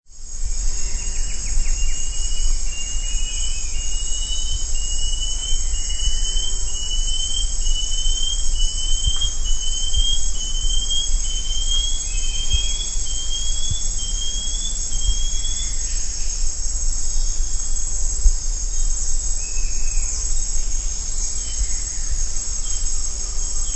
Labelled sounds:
Banded Antbird (Dichrozona cincta)
- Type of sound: Song
- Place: Allpahuayo-Mishana Reserve, Loreto, Peru
- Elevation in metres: 150
- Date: 2010-05-30 8:00